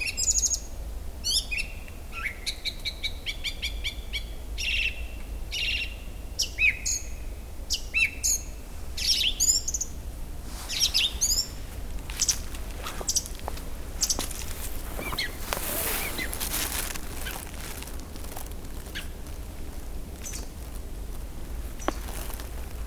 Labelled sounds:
Song Thrush (Turdus philomelos)
- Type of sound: song